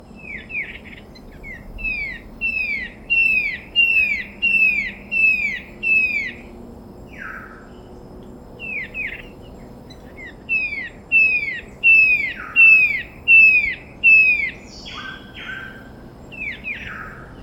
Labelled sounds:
Short-tailed Babbler (Pellorneum malaccense)
- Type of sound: song
- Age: adult
- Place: Mandai Track 7, Singapore
- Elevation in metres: 10
- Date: 2021-06-19 08:10
- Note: A pair seen together foraging on the ground